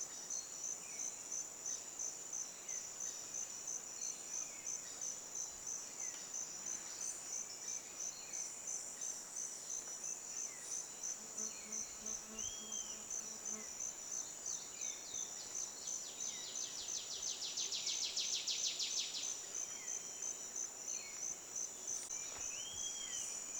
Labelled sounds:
Buff-rumped Warbler (Myiothlypis fulvicauda)
- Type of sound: song